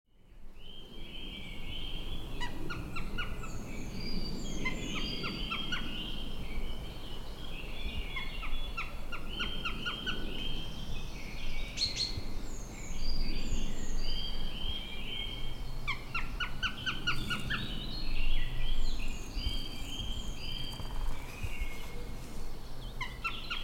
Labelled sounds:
Eurasian Jay (Garrulus glandarius)
- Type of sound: imitation
- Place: Margencel, Jouvernex (Haute-Savoie), France
- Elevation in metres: 460
- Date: 2013-04-21